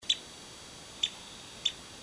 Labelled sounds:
Cordilleran Canastero (Asthenes modesta)
- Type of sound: call
- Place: Sierra de la Ventana, Buenos Aires Province, Argentina
- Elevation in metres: 500
- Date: 2004-06-07 09:40
- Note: This is an isolated population in southern Buenos Aires province. Location on map is approx